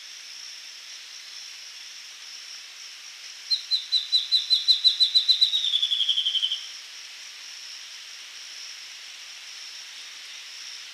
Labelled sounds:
Rufous-faced Antbird (Myrmelastes rufifacies)
- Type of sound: song